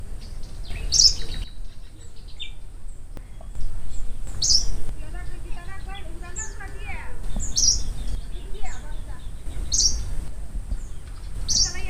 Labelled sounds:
Greenish Warbler (Phylloscopus trochiloides)
- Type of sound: call
- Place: Tanguar Haor, Sunamganj District, Sylhet Division, Bangladesh
- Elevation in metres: 10
- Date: 2019-02-08 11:30